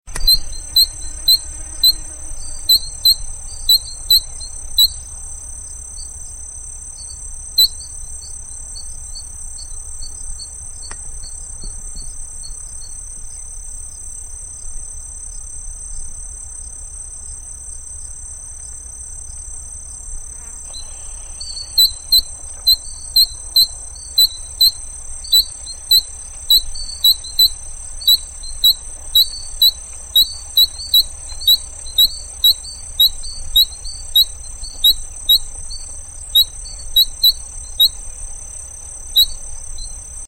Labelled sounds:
Dwarf Tinamou (Taoniscus nanus)
- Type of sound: song
- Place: Cristalina, Goiás, Brazil
- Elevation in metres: 980
- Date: 2009-09-13 17:20
- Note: Canto de um indivíduo isolado- Córrego Cristal